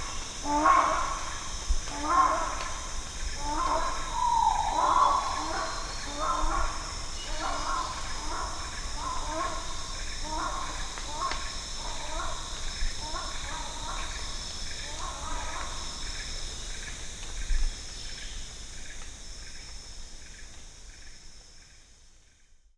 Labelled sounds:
Rhinoceros Hornbill (Buceros rhinoceros)
- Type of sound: call